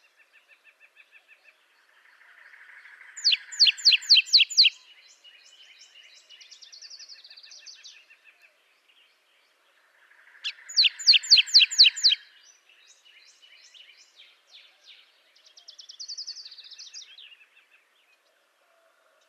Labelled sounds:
Canyon Towhee (Melozone fusca)
- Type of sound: song